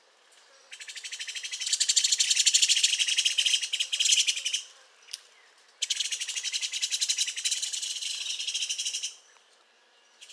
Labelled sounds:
Red-crowned Ant Tanager (Habia rubica)
- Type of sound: call